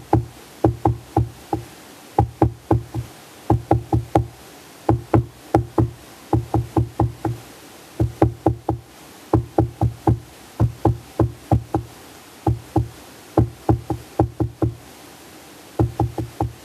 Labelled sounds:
Black Woodpecker (Dryocopus martius)
- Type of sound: drumming